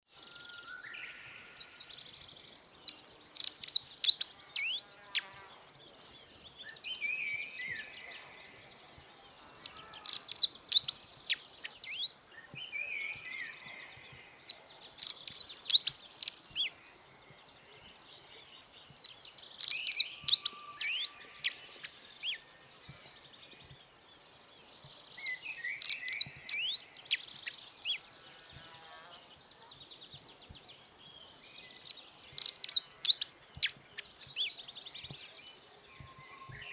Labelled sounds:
Godlewski's Bunting (Emberiza godlewskii)
- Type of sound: imitation, song
- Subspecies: omissa
- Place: Miaofengshan, Beijing, Beijing Shi, China
- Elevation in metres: 1200
- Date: 2020-06-26 18:00
- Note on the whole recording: A singing male imitating Dendrocopos woodpecker (0:40, the second to last note at 0:48, and near 0:55), Pallas's Leaf Warbler (0:04, 0:11, 0:20, 0:26, 0:48, and 0:54), and Grey-capped Greenfinch (0:40 and the last two notes at 0:55)